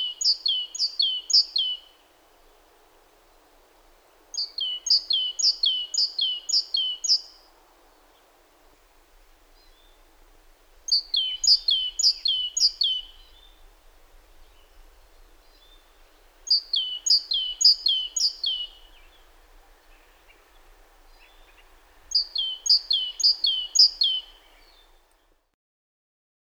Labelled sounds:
Great Tit (Parus major)
- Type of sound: song